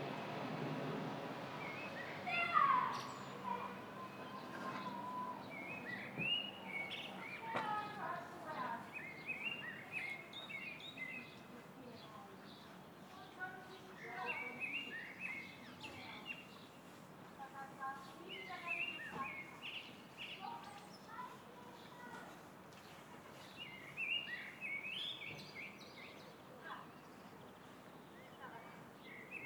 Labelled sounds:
Common Blackbird (Turdus merula)
- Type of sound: song